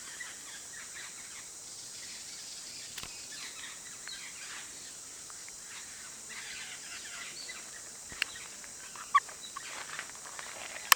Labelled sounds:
Orange-billed Babbler (Argya rufescens)
- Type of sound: call